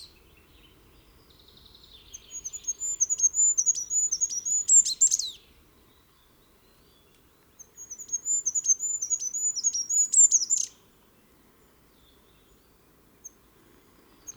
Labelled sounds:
Goldcrest (Regulus regulus)
- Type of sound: song